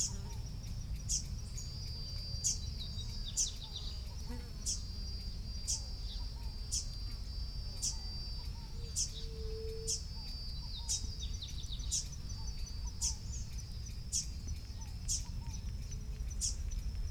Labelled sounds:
Yellow-bellied Seedeater (Sporophila nigricollis)
- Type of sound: song